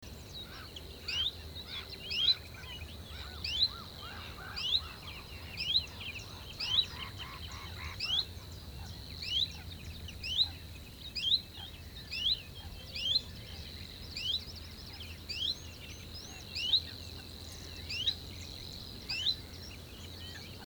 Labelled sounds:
Common Chiffchaff (Phylloscopus collybita)
- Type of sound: call
- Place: Cinqueux, Oise, Picardy, France
- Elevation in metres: 30
- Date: 1993-04-13 06:30